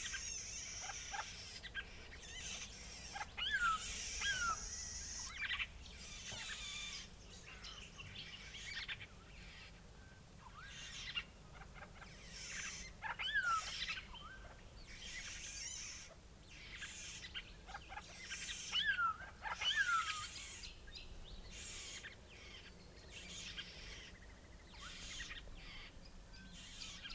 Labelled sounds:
Grey-crowned Babbler (Pomatostomus temporalis)